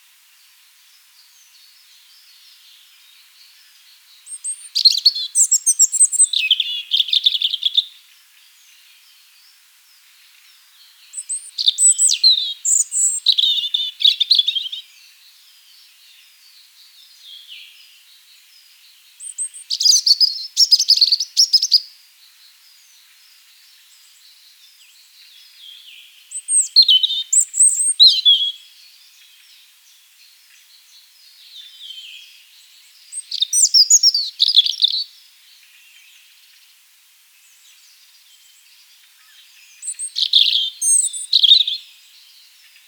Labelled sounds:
European Robin (Erithacus rubecula)
- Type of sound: song